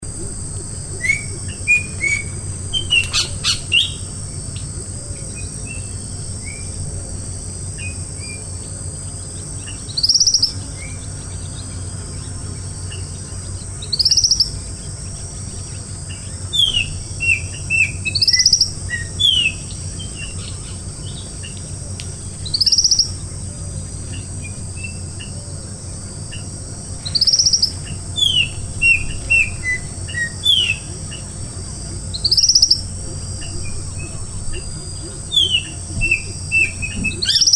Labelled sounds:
Yellow Oriole (Icterus nigrogularis)
- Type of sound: song
- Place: San Jose de Guaviare - Departamento del Guaviare, Colombia
- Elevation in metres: 50
- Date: 2012-06-26 06:22